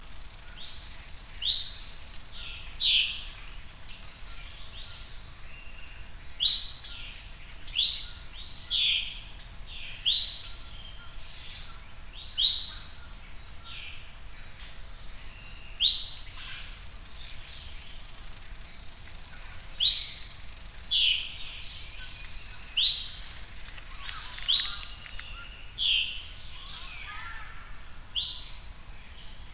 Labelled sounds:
Epaulet Oriole (Icterus cayanensis)
- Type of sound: song
- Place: Carajás, Airport area, Pará, Brazil
- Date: 2005-01-22 09:30
- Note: ID certainty 100%. (Archiv. tape 357 side B track 21 seq. A)